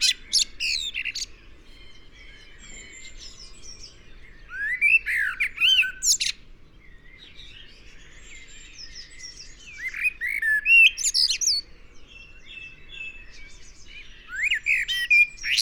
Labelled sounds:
Common Blackbird (Turdus merula)
- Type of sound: song